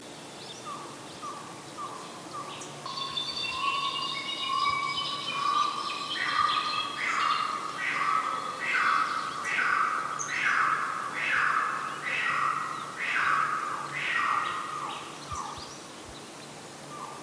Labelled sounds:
Long-tailed Wood Partridge (Dendrortyx macroura)
- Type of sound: song
- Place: Floripondio road, Volcan de Nieve, Jalisco, Mexico
- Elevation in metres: 2400
- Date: 2002-03-25 10:00
- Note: ID certainty 100%. (Archiv. tape 141 side B track 8 seq. B)